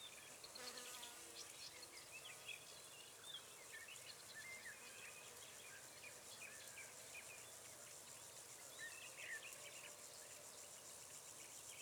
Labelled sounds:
Common Chiffchaff (Phylloscopus collybita)
- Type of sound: song